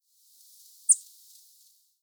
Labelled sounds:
Plumbeous Sierra Finch (Geospizopsis unicolor)
- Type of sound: call
- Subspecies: unicolor
- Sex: male
- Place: Minas de Paramillos, Villavicencio, Mendoza, Argentina
- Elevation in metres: 2800
- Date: 2018-09-17 09:00